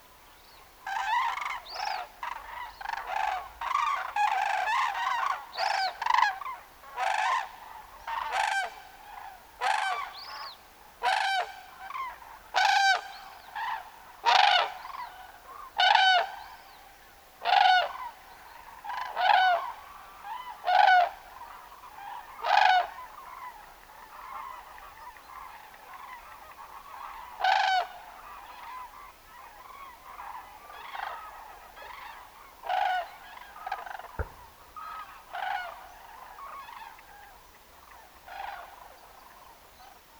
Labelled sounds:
Common Crane (Grus grus)
- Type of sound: flight call
- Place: Vega de Toledo (near La Puebla de Montalbán), Toledo, Castilla-La Mancha, Spain
- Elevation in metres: 420
- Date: 2020-12-20 17:30